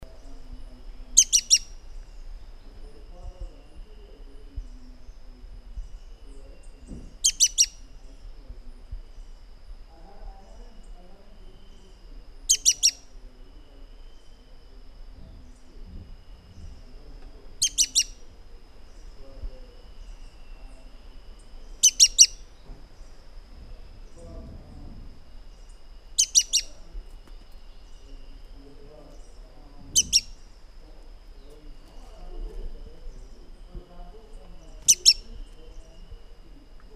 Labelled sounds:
Streak-capped Spinetail (Cranioleuca hellmayri)
- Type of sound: call
- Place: RNA El Dorado, Sierra de Santa Marta, Magdalena, Colombia
- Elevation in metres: 1950
- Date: 2007-06-24 16:05
- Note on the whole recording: one bird of a foraging pair